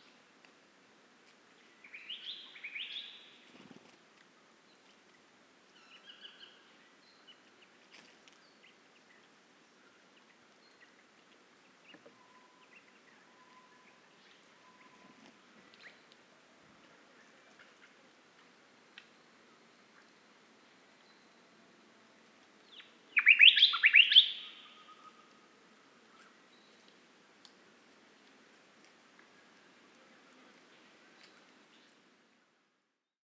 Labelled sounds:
White-plumed Honeyeater (Ptilotula penicillata)
- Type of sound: song